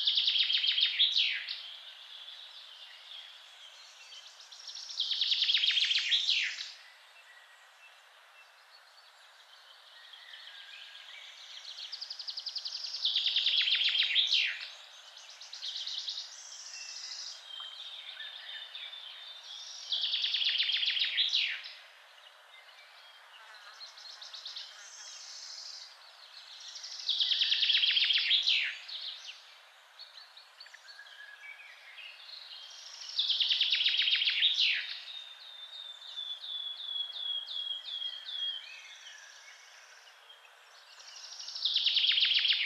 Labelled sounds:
Common Chaffinch (Fringilla coelebs)
- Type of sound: song